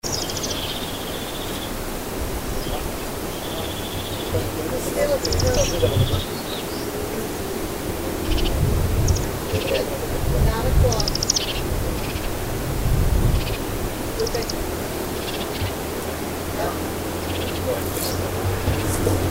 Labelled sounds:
Juniper Titmouse (Baeolophus ridgwayi)
- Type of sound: call
- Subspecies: ridgwayi
- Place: Fravert Reservoir, Rifle, Colorado, United States
- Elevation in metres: 500
- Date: 2010-04-20
- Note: Several birds moving about the brush here, human voices